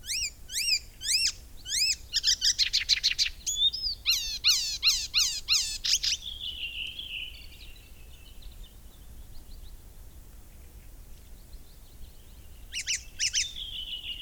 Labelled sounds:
Icterine Warbler (Hippolais icterina)
- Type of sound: song